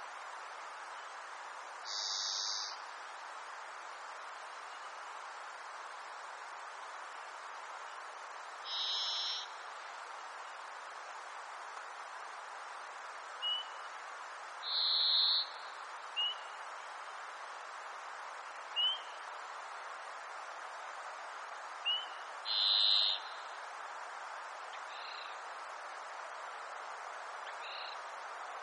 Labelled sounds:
Varied Thrush (Ixoreus naevius)
- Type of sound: song